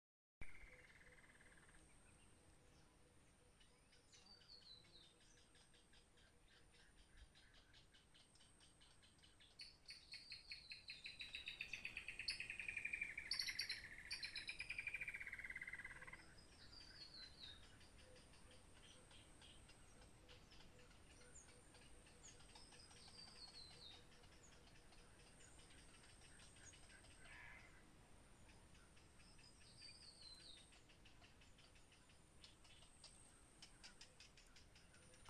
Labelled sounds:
Blue Malkoha (Ceuthmochares aereus)
- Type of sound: subsong
- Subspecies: flavirostris
- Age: adult
- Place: Uray Farm Community, Careysburg, Montserrado, Liberia
- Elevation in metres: 50
- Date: 2023-01-29 10:30